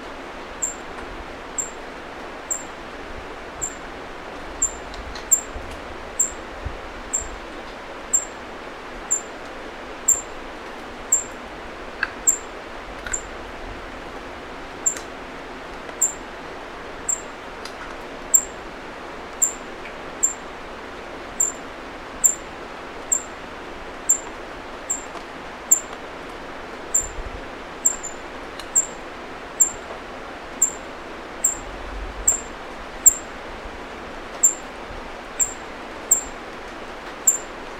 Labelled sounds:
Greater Flowerpiercer (Diglossa major)
- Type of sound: call